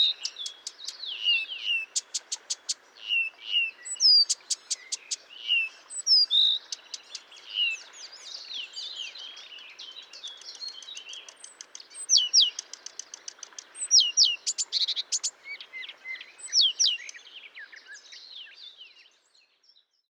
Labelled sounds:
Blyth's Reed Warbler (Acrocephalus dumetorum)
- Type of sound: song